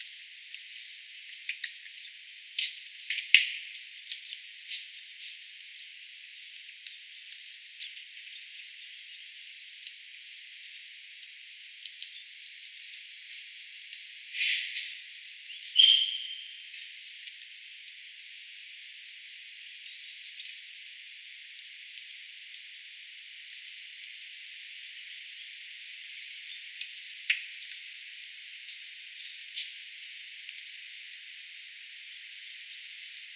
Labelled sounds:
Red Crossbill (Loxia curvirostra)
- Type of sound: song